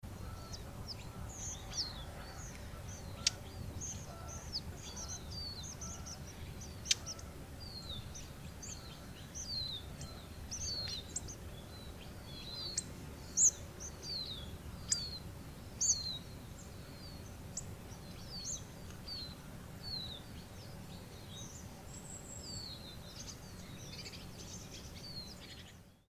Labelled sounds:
Hawfinch (Coccothraustes coccothraustes)
- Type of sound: flight call
- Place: Helsinki, Santahamina, Finland
- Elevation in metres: 10
- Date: 2022-08-09 06:25